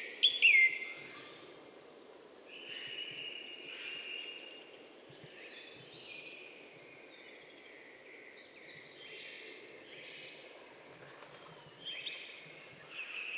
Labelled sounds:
Eurasian Jay (Garrulus glandarius)